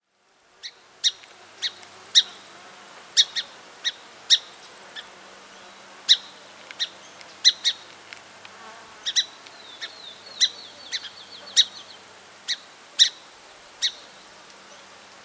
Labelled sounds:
Song Sparrow (Melospiza melodia)
- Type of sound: call
- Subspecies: melodia
- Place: Sherburne NWR, Sherburne, Minnesota, United States
- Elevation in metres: 300
- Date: 2018-07-29 14:19
- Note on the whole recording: Two adults and two juveniles present